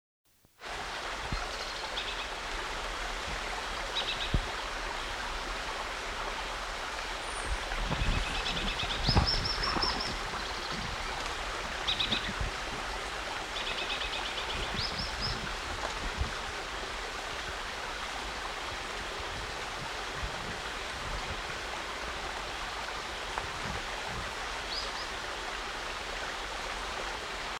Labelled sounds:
Orange-bellied Euphonia (Euphonia xanthogaster)
- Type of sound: song
- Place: La Suiza (SFF Otun/Quimbaya), corregimiento La Florida, Pereira, Risaralda, Colombia
- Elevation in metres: 1700
- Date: 1999-03-19 07:31